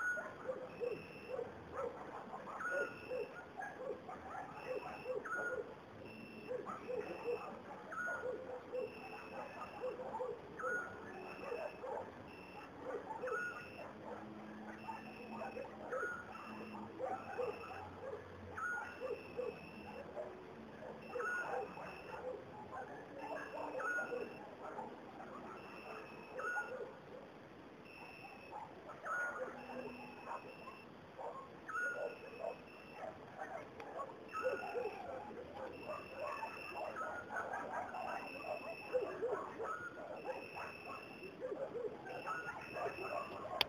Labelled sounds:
Eurasian Scops Owl (Otus scops)
- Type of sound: call